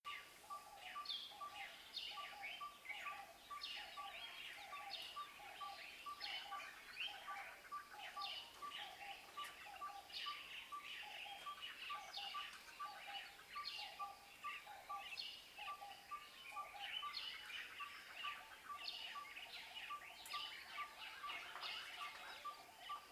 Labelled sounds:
Vinaceous Dove (Streptopelia vinacea)
- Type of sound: song
- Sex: male
- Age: adult
- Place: Mbam et Djerem National Park, WCS headquarters, Cameroon
- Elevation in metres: 850
- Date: 2019-03-13 06:00
- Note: Same male as XC530257, but some minutes later